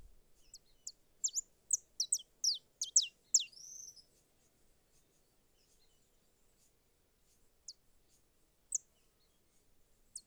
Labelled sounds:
Saffron Finch (Sicalis flaveola)
- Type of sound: song
- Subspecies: brasiliensis
- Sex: male
- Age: juvenile
- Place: Poções, State of Bahia, Brazil
- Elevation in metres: 800
- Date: 2023-01-10 10:50